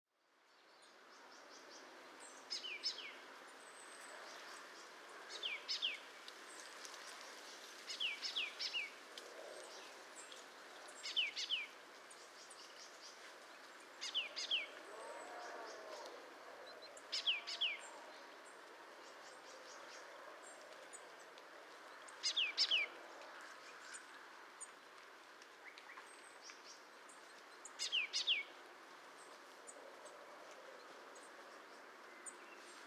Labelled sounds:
Caspian Tit (Poecile hyrcanus)
- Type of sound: call
- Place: Roodbarak, Iran
- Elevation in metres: 1400
- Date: 2017-04-15 10:18